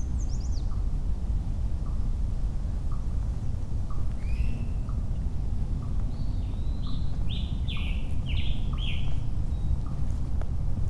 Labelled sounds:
Scarlet Tanager (Piranga olivacea)
- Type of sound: song